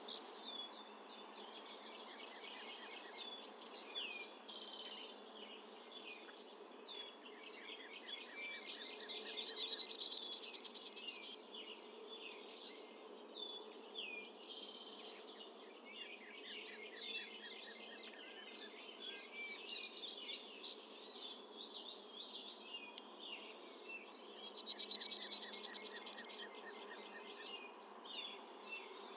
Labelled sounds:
Prairie Warbler (Setophaga discolor)
- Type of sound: song